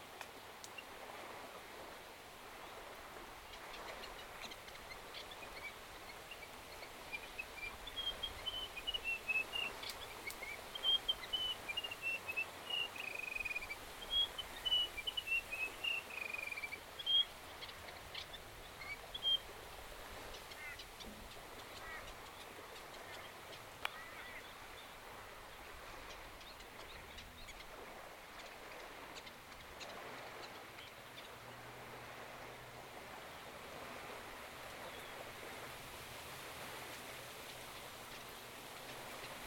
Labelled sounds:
Mangrove Gerygone (Gerygone levigaster)
- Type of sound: song